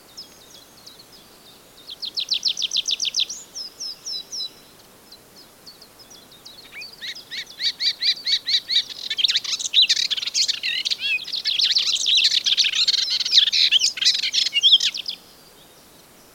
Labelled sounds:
Melodious Warbler (Hippolais polyglotta)
- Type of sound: song